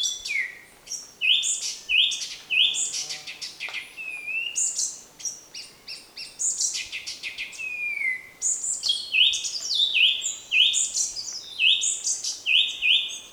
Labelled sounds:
Ochre-breasted Tanager (Chlorothraupis stolzmanni)
- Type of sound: song